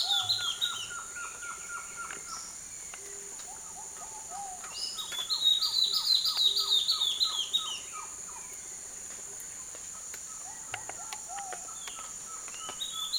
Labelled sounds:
Spot-backed Antbird (Hylophylax naevius)
- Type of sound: song